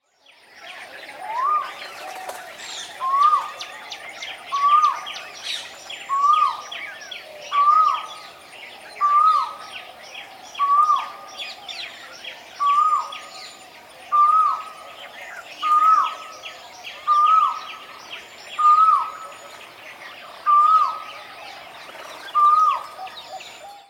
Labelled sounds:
Asian Koel (Eudynamys scolopaceus)
- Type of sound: song
- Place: Yala National Park, Buttuwa, Southern Province., Sri Lanka
- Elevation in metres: 10
- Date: 2014-05-27 08:00